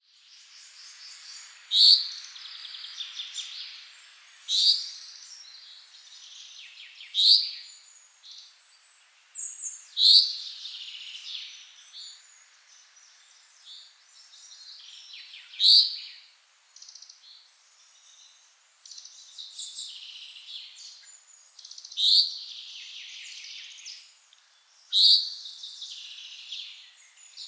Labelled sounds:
European Greenfinch (Chloris chloris)
- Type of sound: call
- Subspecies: bilkevitchi
- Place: Abbasabad, Behshahr, Mazandaran Province, Iran
- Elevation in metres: 340
- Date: 2019-05-25 09:00